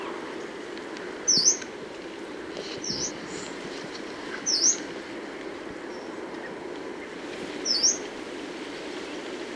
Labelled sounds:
Yellow-browed Warbler (Phylloscopus inornatus)
- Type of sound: call
- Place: Armorique Natural Regional Park (near Ouessant), Finistère, Bretagne, France
- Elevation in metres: 30
- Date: 2018-11-03 09:00